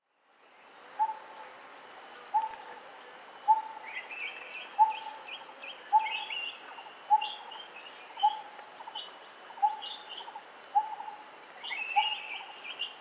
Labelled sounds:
Coppersmith Barbet (Psilopogon haemacephalus)
- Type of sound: song
- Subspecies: indicus
- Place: Na Hin Road 8, Phou Hin Poun NPA, Khammouane, Laos
- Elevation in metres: 240
- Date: 2021-07-14 07:15
- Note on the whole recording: Slow song variant; a 2nd bird in the distance